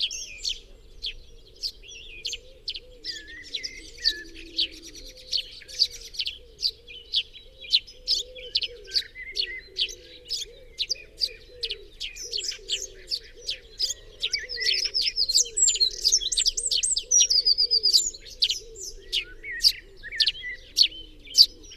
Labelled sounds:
Eurasian Tree Sparrow (Passer montanus)